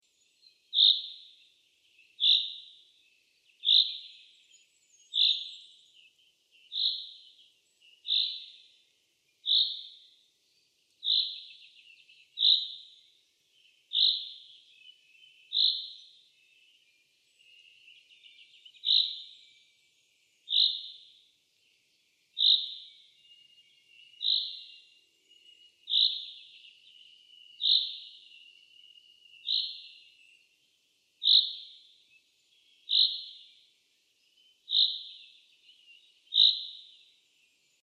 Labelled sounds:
Common Chaffinch (Fringilla coelebs)
- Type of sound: call
- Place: Hoge Venen, Liége, Belgium
- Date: 2008-04-12 19:25